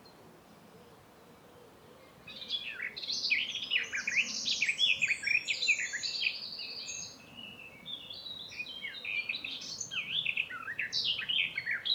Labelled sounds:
Garden Warbler (Sylvia borin)
- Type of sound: song